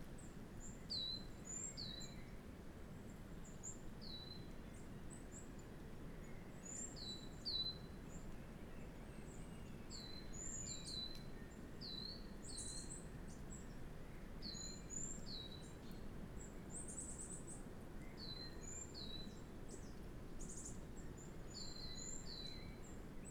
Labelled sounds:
Coal Tit (Periparus ater)
- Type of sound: call